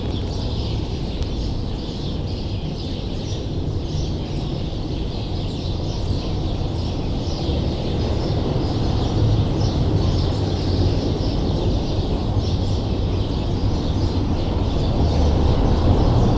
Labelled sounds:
House Sparrow (Passer domesticus)
- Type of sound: song
- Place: São Pedro (near Faro), Faro, Faro, Portugal
- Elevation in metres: 5
- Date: 2018-10-15 16:30
- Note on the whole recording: They were a huge group of them singing on top of a tree